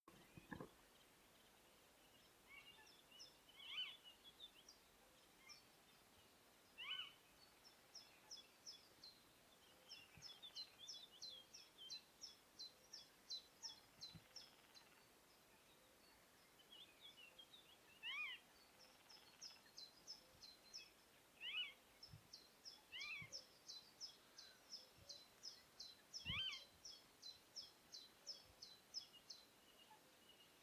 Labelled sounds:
Western Marsh Harrier (Circus aeruginosus)
- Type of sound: call
- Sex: male
- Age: adult
- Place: Belval-en-Argonne, Marne, Grand Est, France
- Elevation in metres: 160
- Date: 2020-05-24 10:30